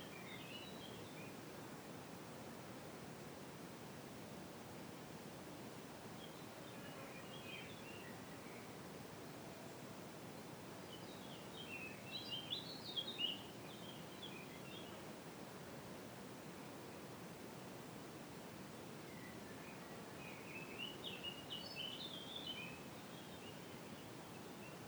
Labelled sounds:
Eurasian Blackcap (Sylvia atricapilla)